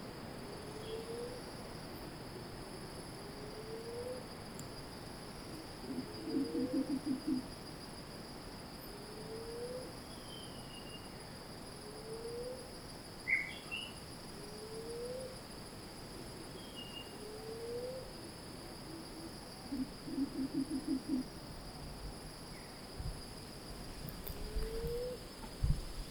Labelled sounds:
Vanuatu Imperial Pigeon (Ducula bakeri)
- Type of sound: call